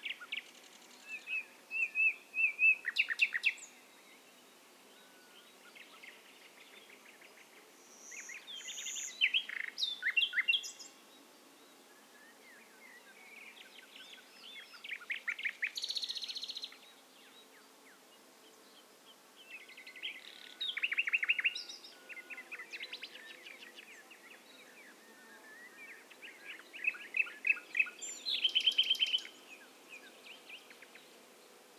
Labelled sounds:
Common Nightingale (Luscinia megarhynchos)
- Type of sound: song